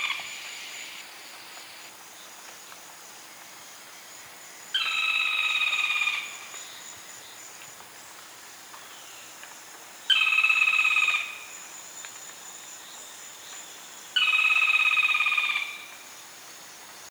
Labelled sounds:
Olive-backed Foliage-gleaner (Automolus infuscatus)
- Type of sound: song